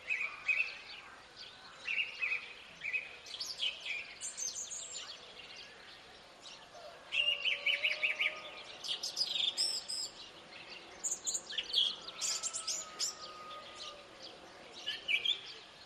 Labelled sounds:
Song Thrush (Turdus philomelos)
- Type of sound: song